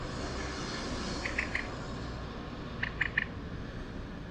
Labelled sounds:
Common Moorhen (Gallinula chloropus)
- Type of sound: nocturnal flight call
- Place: Kreisfreie Stadt Augsburg (near Augsburg), Schwaben, Bayern, Germany
- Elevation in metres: 480
- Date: 2024-04-07 02:22
- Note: Noise reduction 12dB